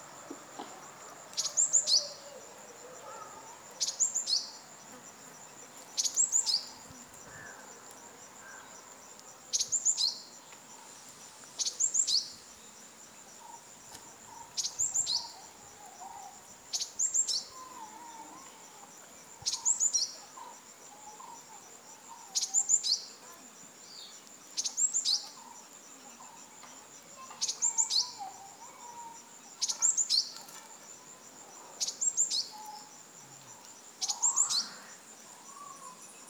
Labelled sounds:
Cinereous Tit (Parus cinereus)
- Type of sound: song
- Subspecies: stupae
- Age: adult
- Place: Tansa Wildlife Sanctuary, Belwad, Thane, Maharashtra, India
- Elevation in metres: 140
- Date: 2023-01-27 17:00